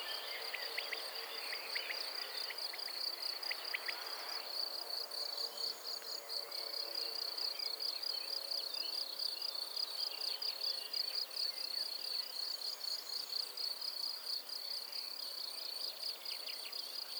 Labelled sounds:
Common Quail (Coturnix coturnix)
- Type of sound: song